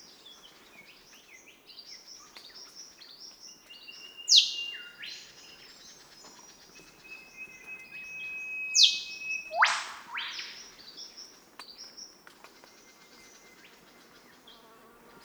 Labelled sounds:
Rufous Scrubbird (Atrichornis rufescens)
- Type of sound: song